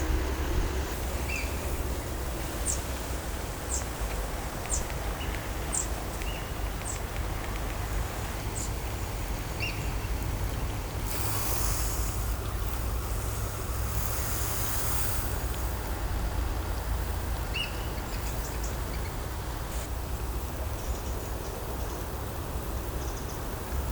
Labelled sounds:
Eurasian Oystercatcher (Haematopus ostralegus)
- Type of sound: alarm call, flight call
- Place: Hersey Nature Reserve (near Seaview), Isle of Wight, England, United Kingdom
- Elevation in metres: 0
- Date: 2021-12-08 15:00